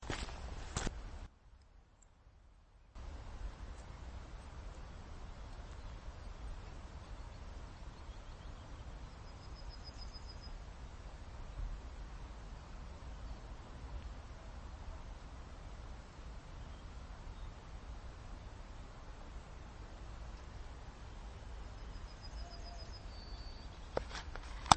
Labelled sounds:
Yellowhammer (Emberiza citrinella)
- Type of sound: song
- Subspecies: citrinella
- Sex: male
- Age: adult
- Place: Gmina Kęty (near Kęty), Powiat oświęcimski, Małopolskie, Poland
- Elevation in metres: 280
- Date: 2021-04-27 17:26